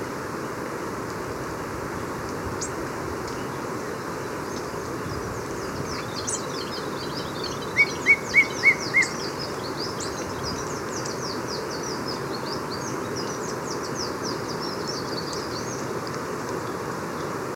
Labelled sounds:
Smoky Bush Tyrant (Myiotheretes fumigatus)
- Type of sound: call